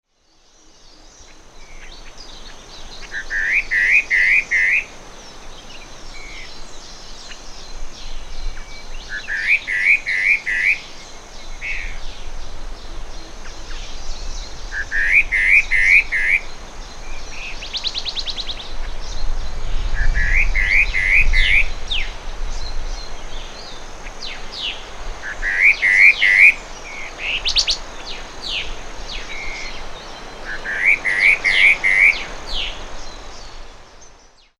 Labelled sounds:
Spot-breasted Parrotbill (Paradoxornis guttaticollis)
- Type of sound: song
- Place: Sapa, Vietnam
- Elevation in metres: 1800